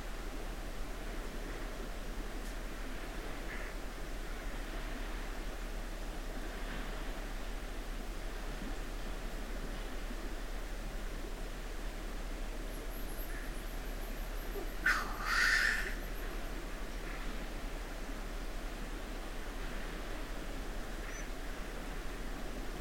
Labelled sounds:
Black Grouse (Lyrurus tetrix)